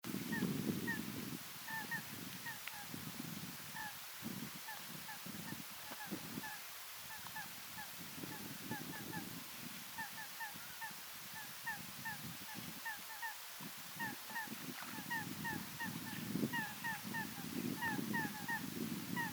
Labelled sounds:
Great Grebe (Podiceps major)
- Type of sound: call
- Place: El Duraznillo, Sarmiento, Chubut, Argentina
- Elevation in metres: 280
- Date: 2018-02-10 12:00
- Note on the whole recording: ID certainty, 90%. Coming from location of other singing Great Grebes. From emergent grasses in marshy area on edge of large lake, about 150ft away